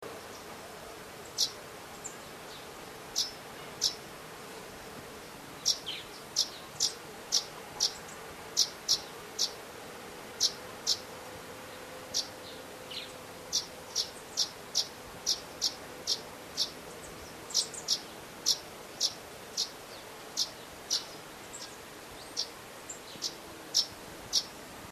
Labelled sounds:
Rock Martin (Ptyonoprogne fuligula)
- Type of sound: begging call
- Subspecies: fusciventris
- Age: nestling
- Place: Addis Ababa, Ethiopia
- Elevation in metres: 2340
- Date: 2010-02-01
- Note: Fledgling 2 metres from mudnest under eve of our house. Fed by 2 parents